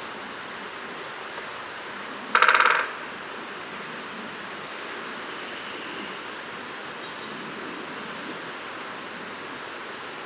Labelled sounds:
Great Spotted Woodpecker (Dendrocopos major)
- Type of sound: drumming